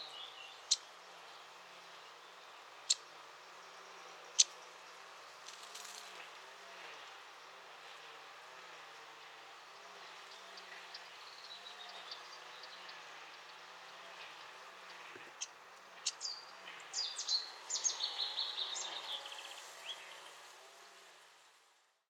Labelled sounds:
Cetti's Warbler (Cettia cetti)